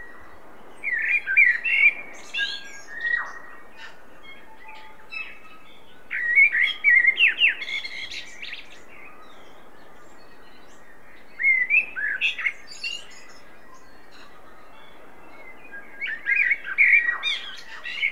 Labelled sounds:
Common Blackbird (Turdus merula)
- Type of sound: song